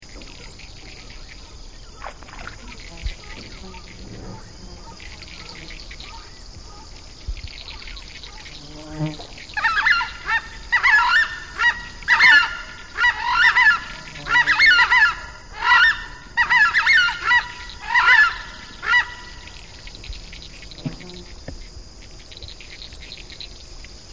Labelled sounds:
Southern Screamer (Chauna torquata)
- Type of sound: song
- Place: Laguna Tumichucua, Riberalta, Beni, Bolivia
- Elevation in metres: 135
- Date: 1994-04-05 18:35
- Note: Birding from a little boat. Blue sky, no wind